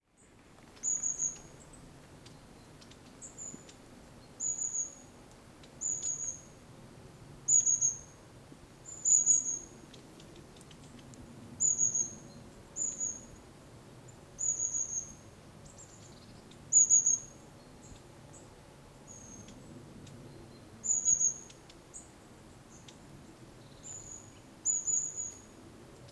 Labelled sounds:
Long-tailed Tit (Aegithalos caudatus)
- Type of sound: call
- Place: Naturpark Stromberg-Heuchelberg, Baden-Württemberg, Germany
- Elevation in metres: 380
- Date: 2016-09-13 16:00